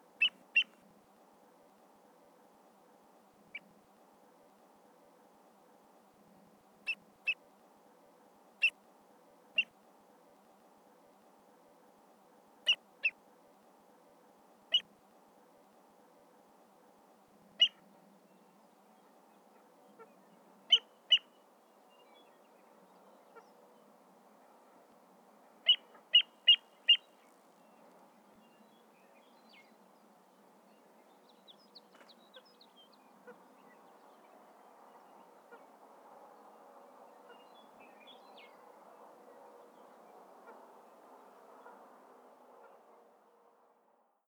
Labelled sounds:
American Avocet (Recurvirostra americana)